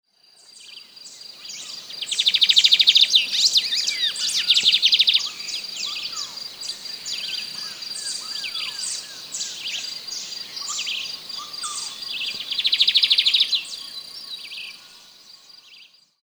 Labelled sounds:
Lined Seedeater (Sporophila lineola)
- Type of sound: canto
- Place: Parque Estadual de Intervales, Brazil
- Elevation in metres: 950
- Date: 2018-01-28 06:05